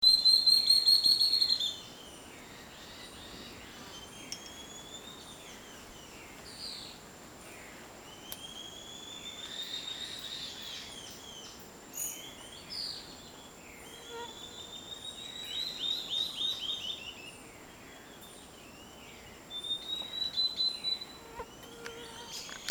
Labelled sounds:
Ocellated Antbird (Phaenostictus mcleannani)
- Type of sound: song
- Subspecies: saturatus
- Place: Pico Dama, Gracias a Dios Department, Honduras
- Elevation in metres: 280
- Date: 2016-09-24 11:00